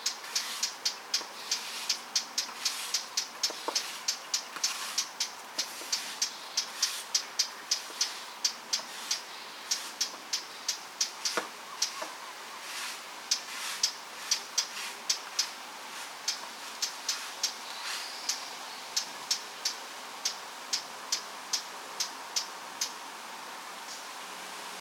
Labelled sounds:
Eurasian Blackcap (Sylvia atricapilla)
- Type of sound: call